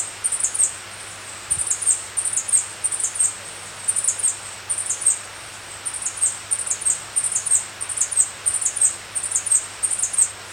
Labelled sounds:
Violet-headed Hummingbird (Klais guimeti)
- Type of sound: song